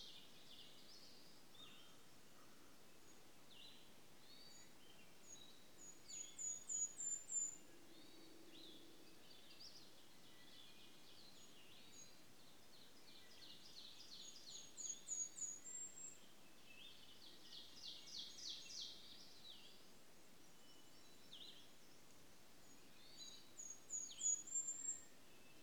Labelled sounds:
Golden-crowned Kinglet (Regulus satrapa)
- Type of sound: song